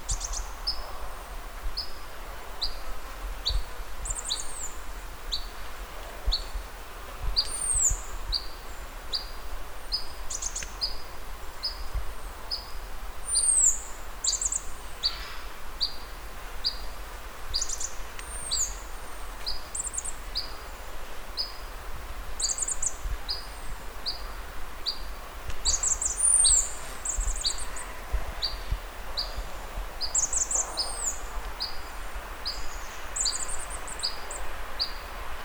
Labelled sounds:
Hammond's Flycatcher (Empidonax hammondii)
- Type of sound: call